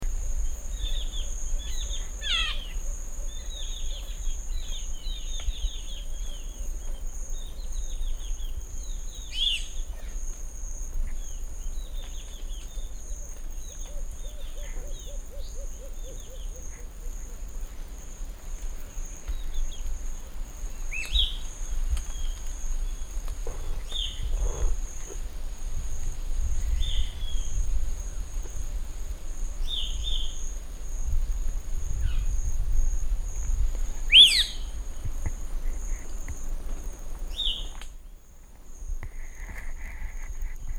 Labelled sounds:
Micronesian Starling (Aplonis opaca)
- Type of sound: call
- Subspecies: orii
- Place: Ngarmeduu Bay Conservation Area, Koror, Palau
- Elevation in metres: 10